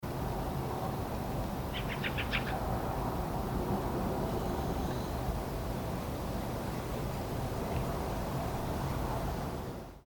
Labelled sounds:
Fieldfare (Turdus pilaris)
- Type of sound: nocturnal flight call
- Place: Pihlajamäki, Helsinki, Uusimaa, Finland
- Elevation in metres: 40
- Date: 2020-10-09 01:53